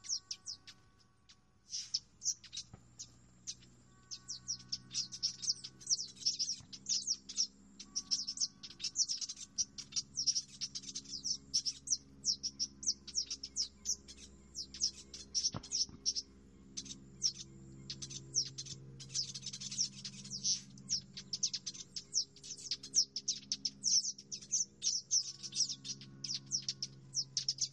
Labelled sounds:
Black-headed Weaver (Ploceus melanocephalus)